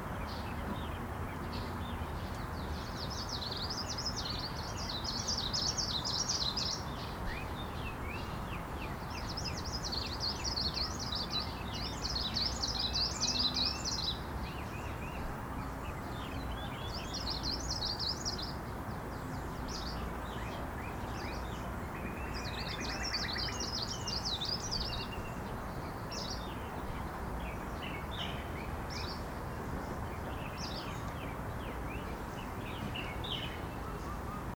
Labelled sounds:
Two-barred Warbler (Phylloscopus plumbeitarsus)